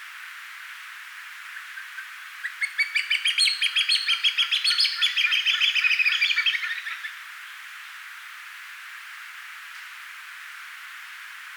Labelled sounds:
Crowned Hornbill (Lophoceros alboterminatus)
- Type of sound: song